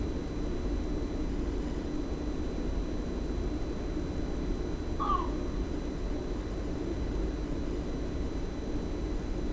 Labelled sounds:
Eurasian Bittern (Botaurus stellaris)
- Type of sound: nocturnal flight call
- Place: Dirigentvägen, Sweden
- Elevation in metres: 30
- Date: 2024-03-29 19:26